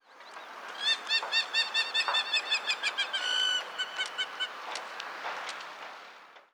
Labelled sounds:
Hamerkop (Scopus umbretta)
- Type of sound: call
- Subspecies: umbretta
- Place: Nyarutarama Lake, Kigali City, Rwanda
- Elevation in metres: 1400
- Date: 2023-07-23 09:30